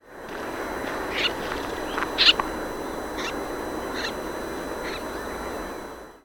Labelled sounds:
Common Snipe (Gallinago gallinago)
- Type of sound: flight call
- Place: Uppsala, Uppsala, Uppsala län, Sweden
- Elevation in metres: 0
- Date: 2022-04-10 07:00
- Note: Take off sound. Electric fence disturbing the recording